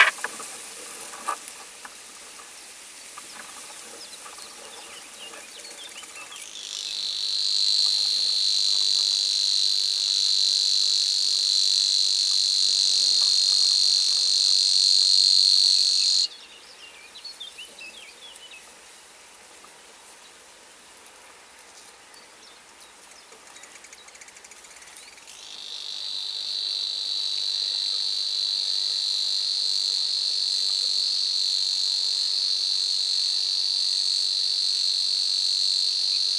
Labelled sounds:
Savi's Warbler (Locustella luscinioides)